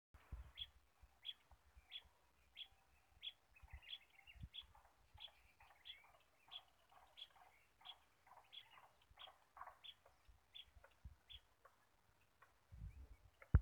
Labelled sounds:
Lesser Honeyguide (Indicator minor)
- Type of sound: song
- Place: kwakilusu, oloitoktok, Kenya
- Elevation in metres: 1400
- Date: 2017-10-22 09:23
- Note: a bird calling from its traditional song post ,i have been hearing it calling from the same perch over two years now